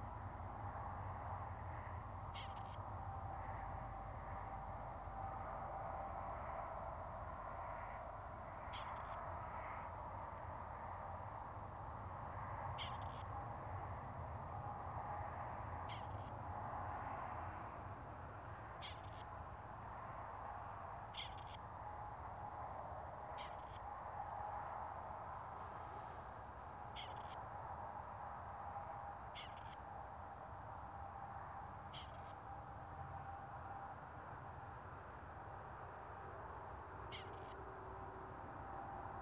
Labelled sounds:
Grey Partridge (Perdix perdix)
- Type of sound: song